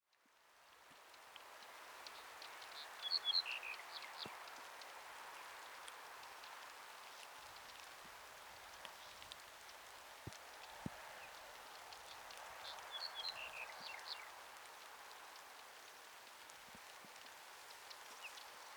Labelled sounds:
Black-headed Bunting (Emberiza melanocephala)
- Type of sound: song
- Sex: male
- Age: adult
- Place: Arrondissement de Saint-Jean-de-Maurienne (near Val-Cenis), Savoie, Auvergne-Rhône-Alpes, France
- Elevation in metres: 1300
- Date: 2021-07-14 18:28